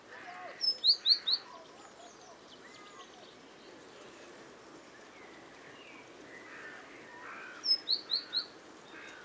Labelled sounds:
Eurasian Blue Tit (Cyanistes caeruleus)
- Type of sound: call
- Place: Arrondissement de Tournai-Mouscron (near Pecq), Hainaut, Wallonia, Belgium
- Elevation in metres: 10
- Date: 2021-04-02 10:00